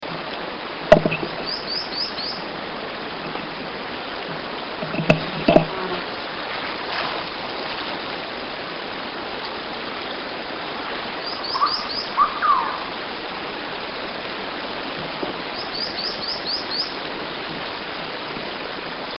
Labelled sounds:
Creamy-bellied Gnatcatcher (Polioptila lactea)
- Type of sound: song
- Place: Fazenda Santa Rita, Parque Nacional da Serra do Itajaí, Indaial, Santa Catarina, Brazil
- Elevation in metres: 770
- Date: 2007-09-08
- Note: spontaneous